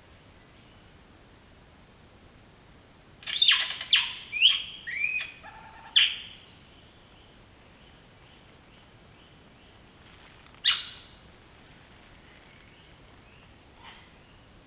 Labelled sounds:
Tooth-billed Bowerbird (Scenopoeetes dentirostris)
- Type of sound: song